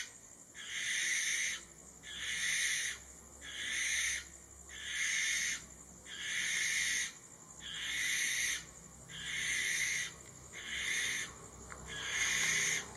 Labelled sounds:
Eastern Barn Owl (Tyto javanica)
- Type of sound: call